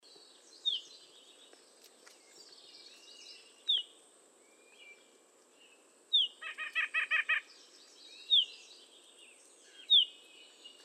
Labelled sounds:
Olive Warbler (Peucedramus taeniatus)
- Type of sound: call, song
- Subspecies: arizonae
- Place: Mesa El Campanero, Yécora, Sonora, Mexico
- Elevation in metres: 2100
- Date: 2018-07-29
- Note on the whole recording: clear calls and one song; not seen